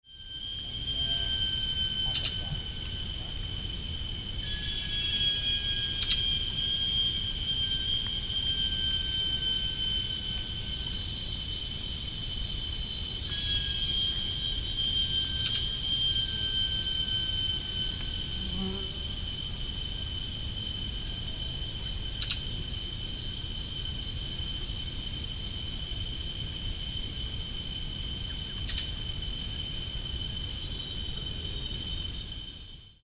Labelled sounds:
Spectacled Spiderhunter (Arachnothera flavigaster)
- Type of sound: call
- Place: Near Lesan protected area, Berau District, East Kalimantan, Indonesia
- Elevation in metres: 315
- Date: 2007-05-23 10:30